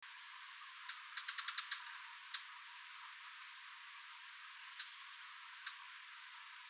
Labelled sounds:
Eurasian Blackcap (Sylvia atricapilla)
- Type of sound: alarm call
- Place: Bobingen / Schwettinger -in Bayern, Germany
- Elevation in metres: 516
- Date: 2018-09-06